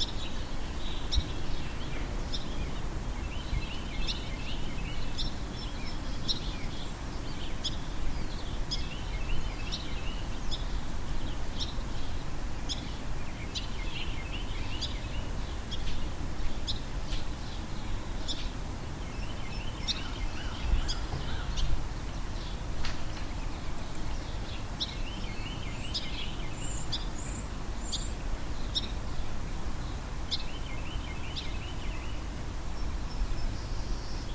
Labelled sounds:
Song Sparrow (Melospiza melodia)
- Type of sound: call